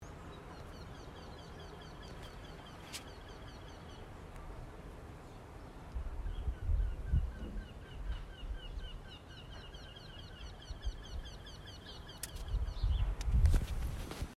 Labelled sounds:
Eurasian Wryneck (Jynx torquilla)
- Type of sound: call
- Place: Kukuljanovo, Općina Bakar, Primorsko-goranska županija, Croatia
- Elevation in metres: 320
- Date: 2020-04-06 08:30
- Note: Please help me identify the bird in the recording. I haven't seen the bird, it was audio only. It was located somewhere in the nearby trees next to the settlement